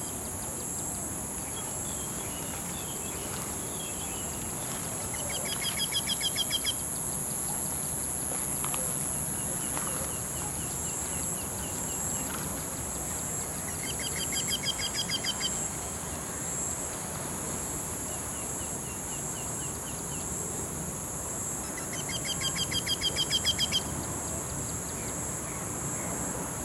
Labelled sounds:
Eurasian Wryneck (Jynx torquilla)
- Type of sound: song